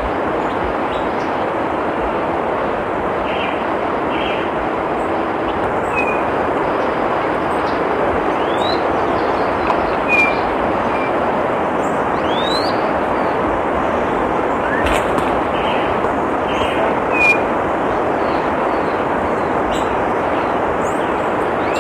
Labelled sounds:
Cerulean-capped Manakin (Lepidothrix coeruleocapilla)
- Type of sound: call